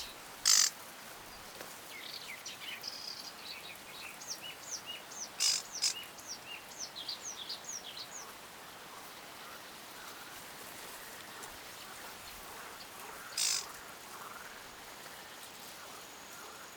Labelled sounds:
Paddyfield Warbler (Acrocephalus agricola)